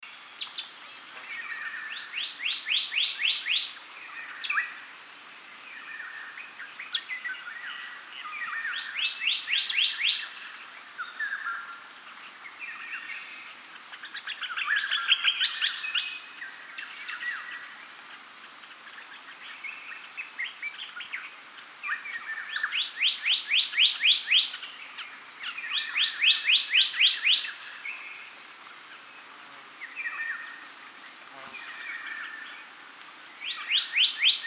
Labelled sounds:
Black-naped Monarch (Hypothymis azurea)
- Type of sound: song
- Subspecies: leucophila
- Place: North Siberut, Kepulauan Mentawai, West Sumatra, Indonesia
- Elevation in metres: 50
- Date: 2019-08-25 07:50